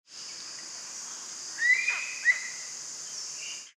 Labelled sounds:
Changeable Hawk-Eagle (Nisaetus cirrhatus)
- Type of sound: call
- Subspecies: andamanensis
- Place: Mount Harriet NP, South Andaman County, Andaman and Nicobar Islands, India
- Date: 2017-04-23 9:00